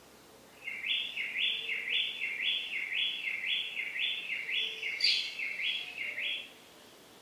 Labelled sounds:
Buff-breasted Wren (Cantorchilus leucotis)
- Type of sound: song
- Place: Jaboticabal, São Paulo, Brazil
- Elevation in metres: 600
- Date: 2022-08-21 08:16